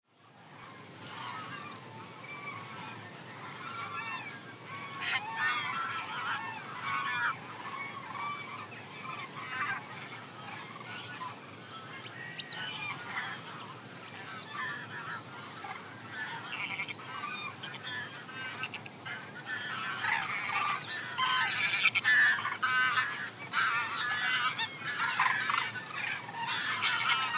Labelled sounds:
Red-throated Pipit (Anthus cervinus)
- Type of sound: call
- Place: Hjälstaviken, Uppland, Sweden
- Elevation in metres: 50
- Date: 2012-09-13 07:00